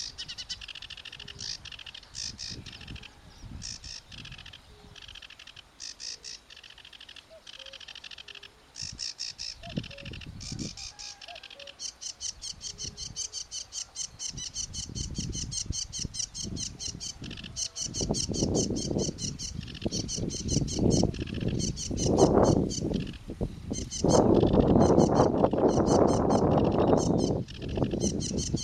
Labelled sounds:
Sedge Warbler (Acrocephalus schoenobaenus)
- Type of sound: song